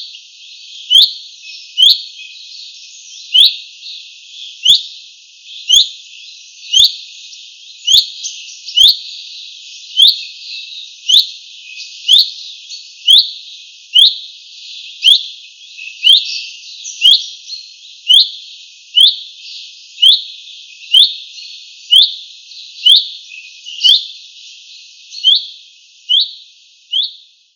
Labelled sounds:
Common Chaffinch (Fringilla coelebs)
- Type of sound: call